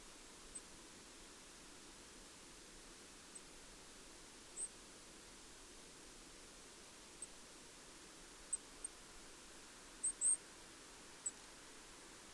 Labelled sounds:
Goldcrest (Regulus regulus)
- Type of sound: call